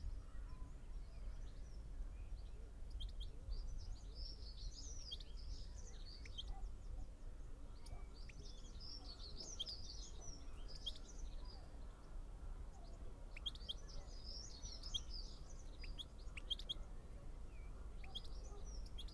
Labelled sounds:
European Goldfinch (Carduelis carduelis)